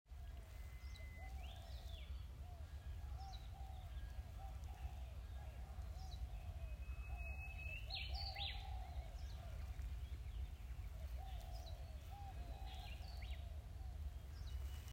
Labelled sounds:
Greenish Warbler (Phylloscopus trochiloides)
- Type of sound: call
- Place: Chi-lin Hill, Kinmen County, Taiwan
- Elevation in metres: 60
- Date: 2023-02-23 07:00